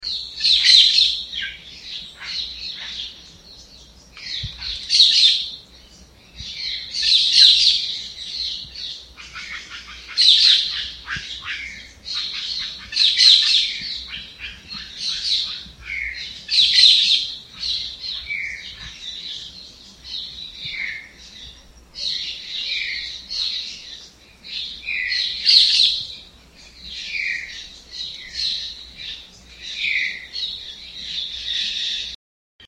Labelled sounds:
Plain Parakeet (Brotogeris tirica)
- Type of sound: call
- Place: Reserva Ecológica de Guapiaçu, RJ, Brazil
- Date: 2006-06-21 9:53